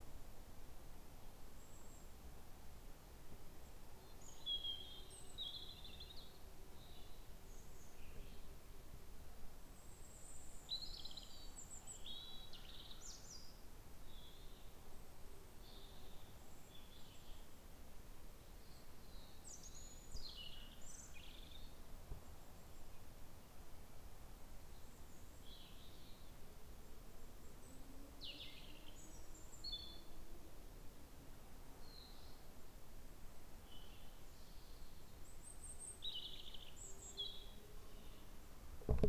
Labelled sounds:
European Robin (Erithacus rubecula)
- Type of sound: song
- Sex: male
- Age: adult
- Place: Pau Velho, Praia da Vitória, Azores, Portugal
- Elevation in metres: 440
- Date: 2023-04-04 17:50